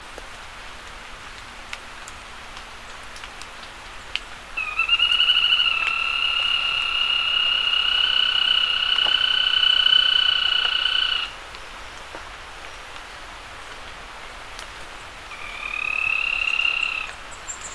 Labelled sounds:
Spillmann's Tapaculo (Scytalopus spillmanni)
- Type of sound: song
- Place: Huacamayos ridge, Napo, Ecuador
- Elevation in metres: 2000
- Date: 2006-02-13 08:00
- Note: ID certainty 100%. (Archiv. tape 191 side A track 52 seq. C)